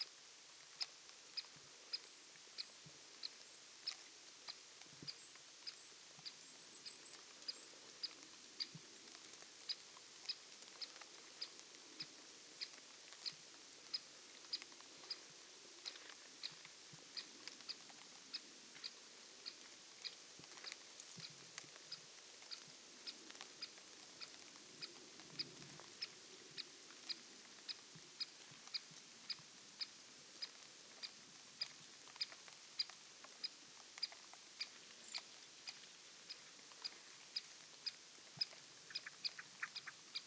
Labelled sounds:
Great Spotted Woodpecker (Dendrocopos major)
- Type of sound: call